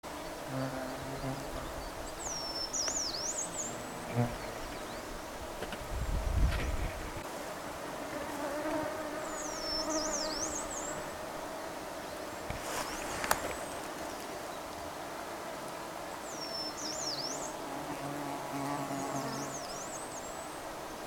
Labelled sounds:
Yellow-browed Warbler (Phylloscopus inornatus)
- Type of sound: song
- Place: Momskiy Natsional'nyy Ulus, Sakha Republic, Russian Federation
- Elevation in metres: 420
- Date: 2021-06-18 09:30